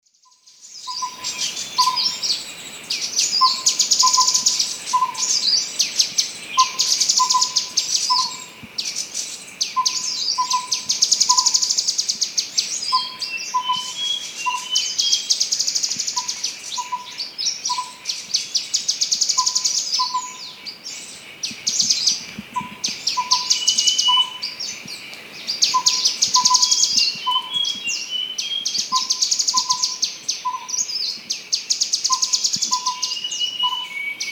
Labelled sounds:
Collared Owlet (Taenioptynx brodiei)
- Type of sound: song
- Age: adult
- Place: Kuankuoshui (near Zun Yi Shi), Gui Zhou Sheng, China
- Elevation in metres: 1200
- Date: 2022-06-08 09:30